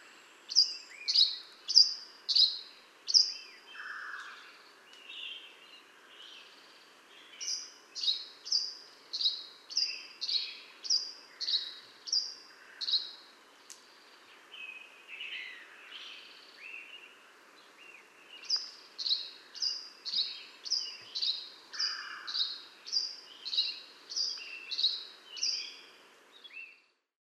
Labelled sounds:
Patagonian Sierra Finch (Phrygilus patagonicus)
- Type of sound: song